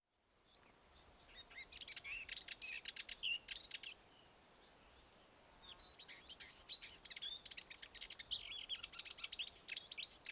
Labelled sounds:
Eastern Subalpine Warbler (Curruca cantillans)
- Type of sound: song
- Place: Tierra de Tábara (near Santa Eulalia de Tábara), Zamora, Castilla y León, Spain
- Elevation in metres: 700
- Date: 2023-04-03 14:45